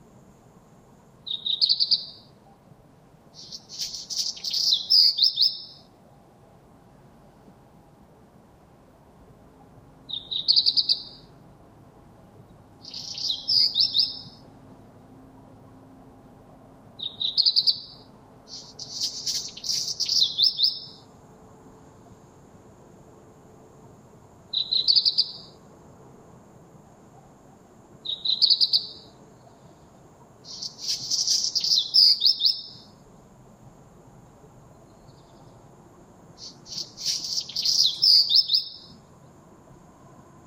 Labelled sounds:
Black Redstart (Phoenicurus ochruros)
- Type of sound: song